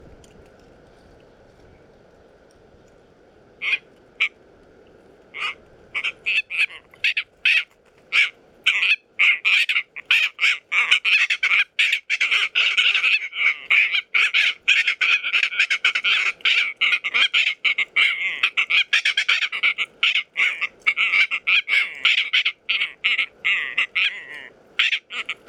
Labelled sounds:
Red-tailed Tropicbird (Phaethon rubricauda)
- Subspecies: melanorhynchos
- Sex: female, male
- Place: Tuamotus Islands, The Tuamotu and Gambier Islands, France
- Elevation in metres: 0
- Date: 2021-01-25 09:30
- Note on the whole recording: male and female displaying near the nest